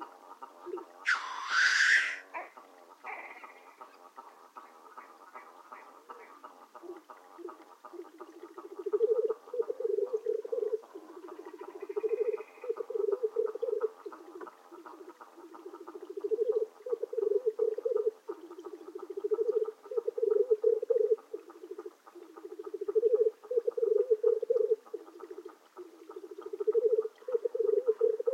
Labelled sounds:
Willow Ptarmigan (Lagopus lagopus)